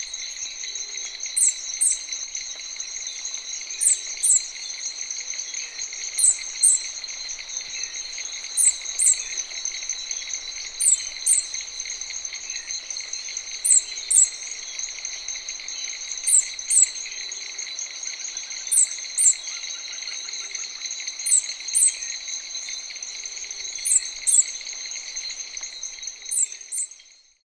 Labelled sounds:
Black-crowned Tanager (Phaenicophilus palmarum)
- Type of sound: dawn calls